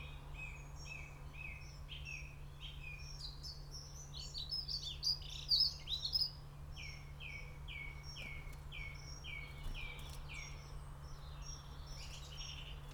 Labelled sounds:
Dunnock (Prunella modularis)